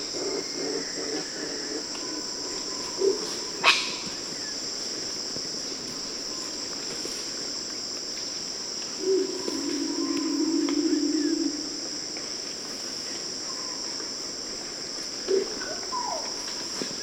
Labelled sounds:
Halmahera Paradise-crow (Lycocorax pyrrhopterus)
- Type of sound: call